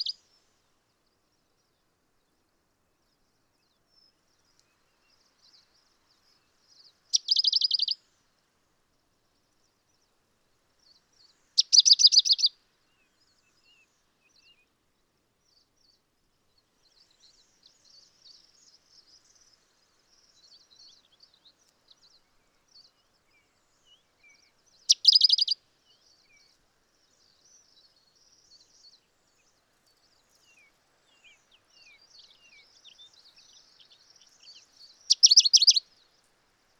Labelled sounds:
Tickell's Leaf Warbler (Phylloscopus affinis)
- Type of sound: song